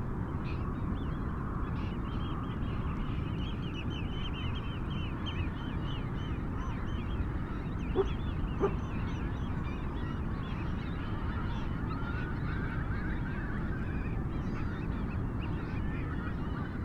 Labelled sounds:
Pink-footed Goose (Anser brachyrhynchus)